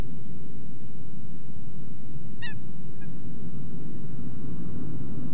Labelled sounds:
Eurasian Coot (Fulica atra)
- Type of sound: nocturnal flight call
- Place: Tacumshane, Wexford, County Wexford, Ireland
- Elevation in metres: 0
- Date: 2022-02-24 01:30